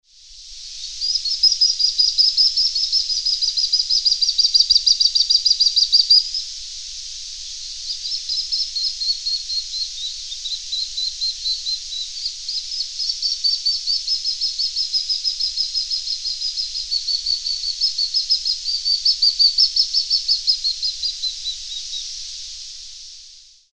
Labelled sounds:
Least Grebe (Tachybaptus dominicus)
- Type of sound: call
- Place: PN Calilegua, Ledesma, Jujuy, Argentina
- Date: 2007-03-04